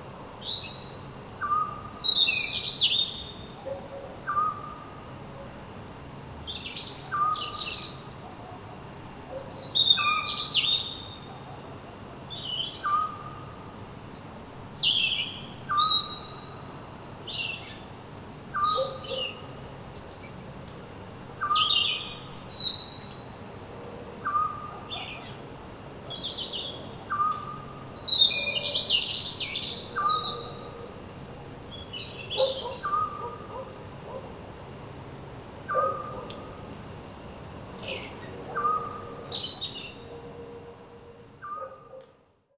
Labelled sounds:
Eurasian Scops Owl (Otus scops)
- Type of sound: song